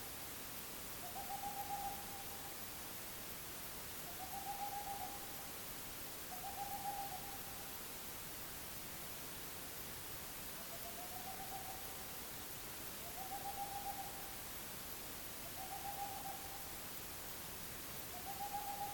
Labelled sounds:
Boreal Owl (Aegolius funereus)
- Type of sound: song